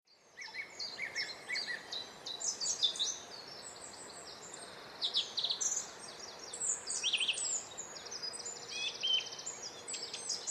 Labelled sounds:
Song Thrush (Turdus philomelos)
- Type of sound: song
- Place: Genneper Parken, Eindhoven, Noord-Brabant, Netherlands
- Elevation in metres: 20
- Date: 2020-03-16 06:07